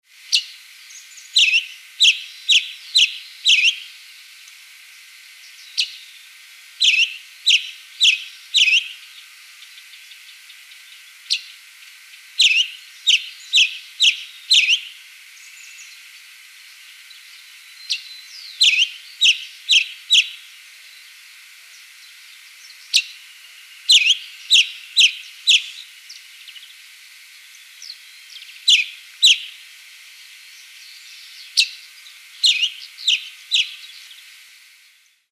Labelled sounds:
Red Tanager (Piranga flava)
- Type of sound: song
- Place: Icho Cruz, Cordoba, Argentina